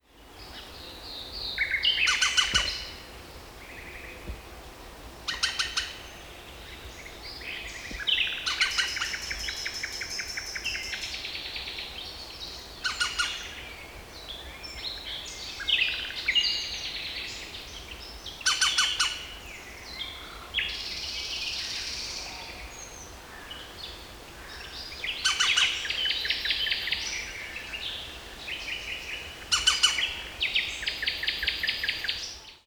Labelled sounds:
European Green Woodpecker (Picus viridis)
- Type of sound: alarm call
- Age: adult
- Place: Marcaria, Provincia di Mantova, Lombardia, Italy
- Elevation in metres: 20
- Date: 2021-04-24 10:00
- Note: An alert individual near the nest